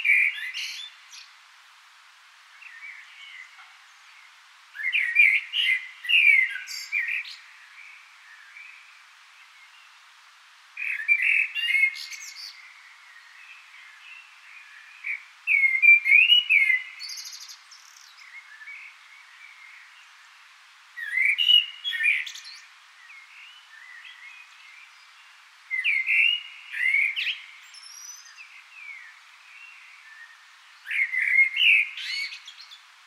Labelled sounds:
Common Blackbird (Turdus merula)
- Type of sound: song